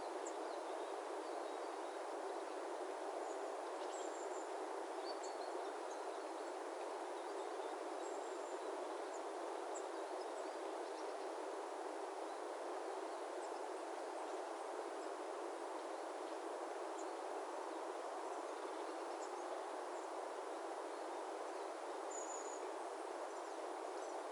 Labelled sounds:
Long-tailed Tit (Aegithalos caudatus)